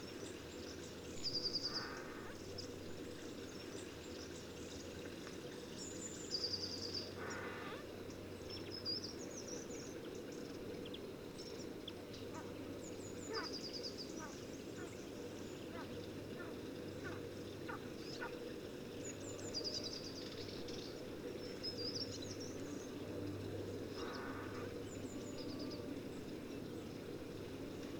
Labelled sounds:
Cinereous Vulture (Aegypius monachus)
- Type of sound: flight call
- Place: PN de Monfrague, Extremadura, Spain
- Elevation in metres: 280
- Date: 2013-04-06 08:49
- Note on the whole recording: Wingsound at the end